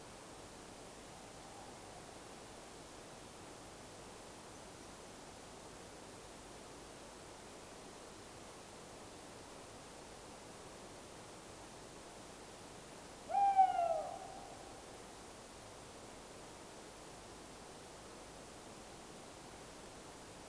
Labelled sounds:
Tawny Owl (Strix aluco)
- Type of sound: song